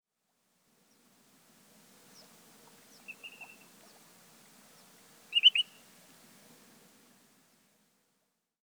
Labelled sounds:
Terek Sandpiper (Xenus cinereus)
- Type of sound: call, flight call
- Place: Jiuduansha Wetland National Nature Reserve, Shanghai, China
- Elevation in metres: 0
- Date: 2023-09-08 10:13